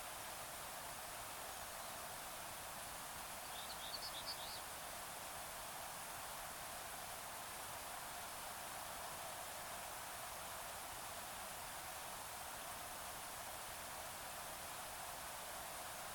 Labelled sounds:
Black-throated Grey Warbler (Setophaga nigrescens)
- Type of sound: song